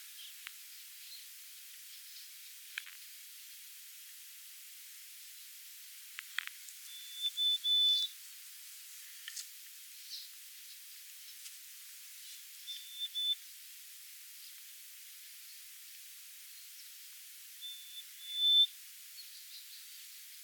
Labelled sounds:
Pied Honeyeater (Certhionyx variegatus)
- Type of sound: song